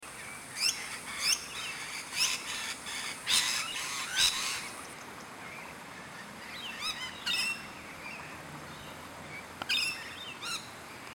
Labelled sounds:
Rainbow Lorikeet (Trichoglossus moluccanus)
- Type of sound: call
- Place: Australia-
- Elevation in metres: 50
- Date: 2012-01-09 10:00